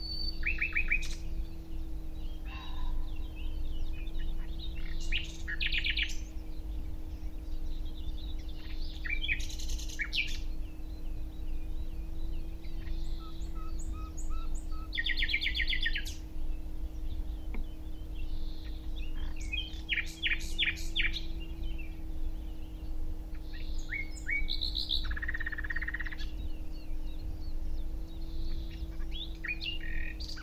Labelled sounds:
Common Nightingale (Luscinia megarhynchos)
- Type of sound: song